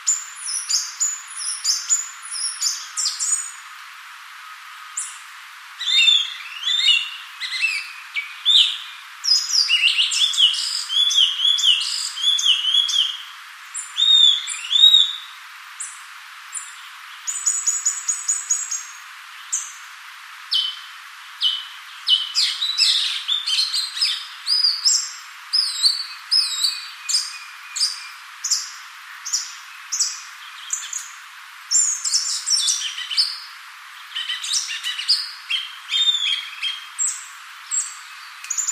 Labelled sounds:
Yellow-legged Thrush (Turdus flavipes)
- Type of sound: song